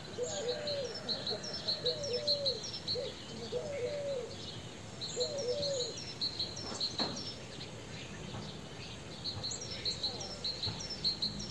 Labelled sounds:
Great Tit (Parus major)